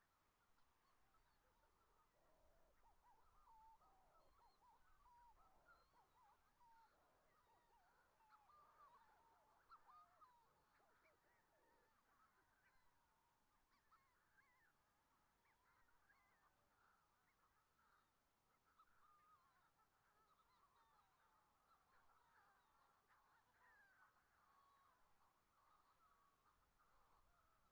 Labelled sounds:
Manx Shearwater (Puffinus puffinus)